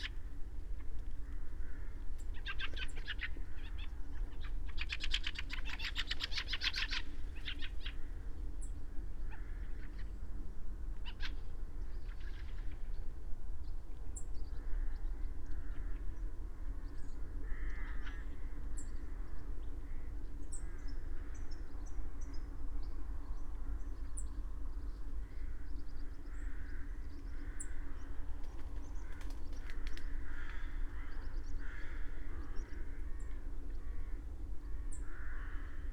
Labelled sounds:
Fieldfare (Turdus pilaris)
- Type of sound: call